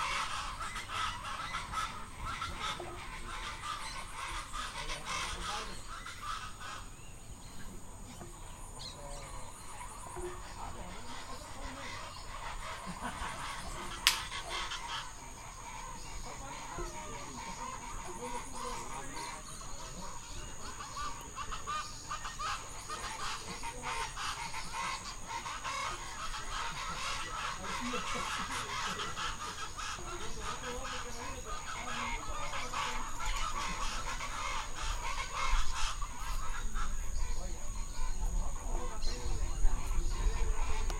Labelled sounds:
Chestnut-winged Chachalaca (Ortalis garrula)
- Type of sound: song